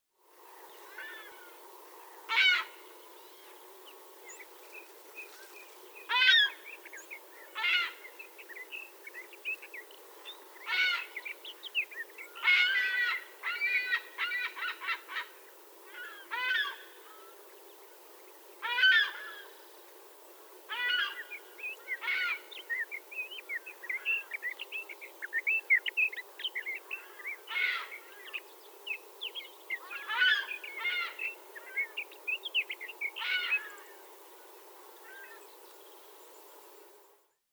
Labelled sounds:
California Gull (Larus californicus)
- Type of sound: call
- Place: Mono Lake, south end, California, United States
- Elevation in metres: 2000
- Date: 2013-05-15 09:58
- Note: Mono Lake is a major breeding area for California Gulls. They are spread out on the lake